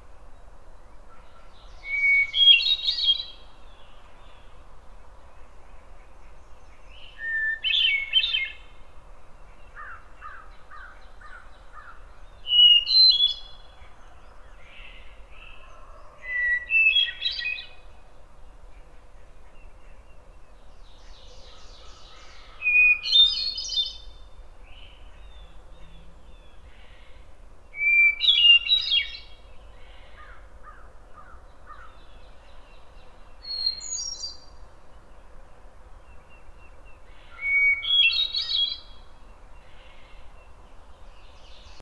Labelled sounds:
Hermit Thrush (Catharus guttatus)
- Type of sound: song